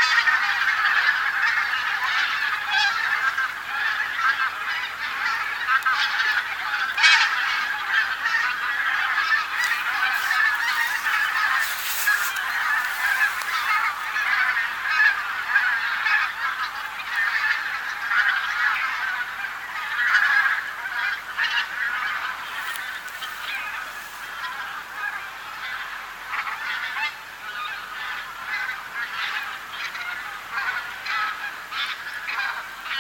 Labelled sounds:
Tundra Bean Goose (Anser serrirostris)
- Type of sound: flight call